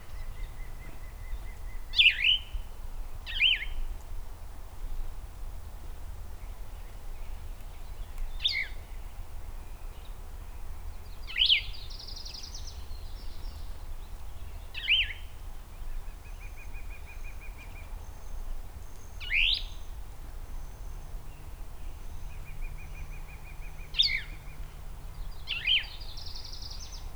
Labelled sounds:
Plumbeous Vireo (Vireo plumbeus)
- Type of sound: song